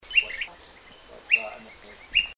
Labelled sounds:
Brown-crested Flycatcher (Myiarchus tyrannulus)
- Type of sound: call
- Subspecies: brachyurus
- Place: La Ensenada, Costa Rica
- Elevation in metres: 10
- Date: 2014-01-16 10:00